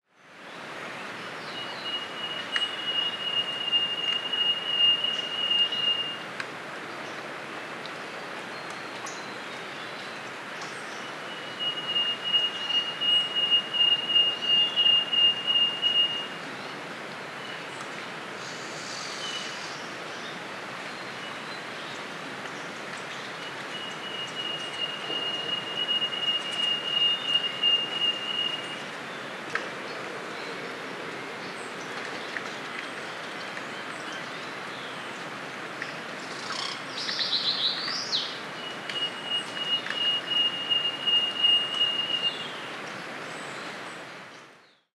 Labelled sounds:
Papuan Treecreeper (Cormobates placens)
- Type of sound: song
- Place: near Kumul Lodge, Enga province, Papua New Guinea
- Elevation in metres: 2600
- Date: 2012-07-24 08:30